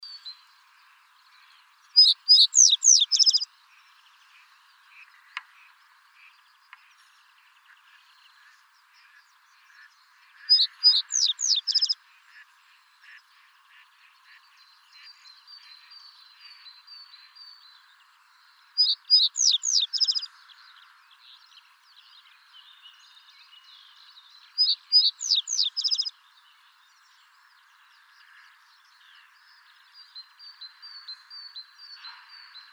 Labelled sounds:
Common Reed Bunting (Emberiza schoeniclus)
- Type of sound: song
- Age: adult
- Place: Nassenhausen, Bayern, Germany
- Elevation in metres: 550
- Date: 2018-04-14 09:30
- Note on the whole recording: Editing: High-pass filter, some amplification. Recorder: Olympus WS-822 Microphone: Wildtronics mono amplified Accessories: Wildtronics 22'' Parabola